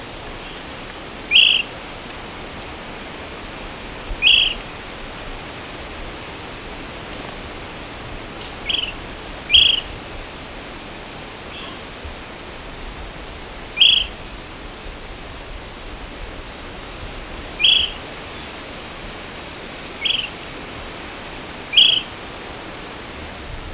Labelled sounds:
Short-crested Flycatcher (Myiarchus ferox)
- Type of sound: song
- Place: Noel Kempff Mercado National Park, Flor de Oro, Bolivia
- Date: 2002-12-06 10:48
- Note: Perch height 7 m. Distance to mike: 10 m. series of vocalisations. Habitat: Evergreen lowland forest, Seasonally flooded forest. Ref: NKM13B80